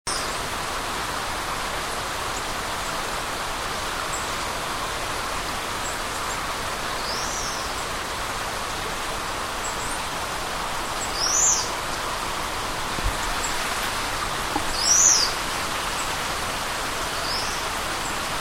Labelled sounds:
White-banded Tyrannulet (Mecocerculus stictopterus)
- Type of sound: song
- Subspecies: stictopterus
- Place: La Libertad, Cañar, Ecuador
- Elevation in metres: 3000
- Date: 2002-08-14 6:30